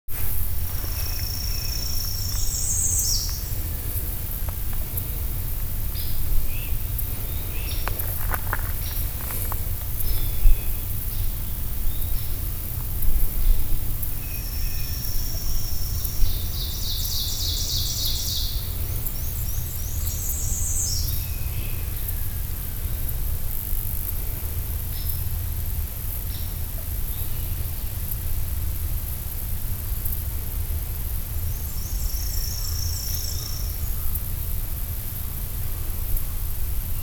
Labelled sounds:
Worm-eating Warbler (Helmitheros vermivorum)
- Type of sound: song
- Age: adult
- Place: Fourway, Rappahannock County, Virginia, United States
- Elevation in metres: 850
- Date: 2023-04-29 13:30